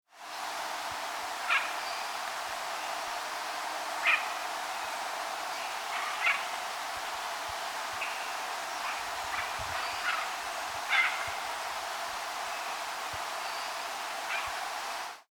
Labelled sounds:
Golden-plumed Parakeet (Leptosittaca branickii)
- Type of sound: call
- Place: R.N. Rio Blanco, Caldas, Colombia
- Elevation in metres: 2600
- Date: 2009-12-29 14:00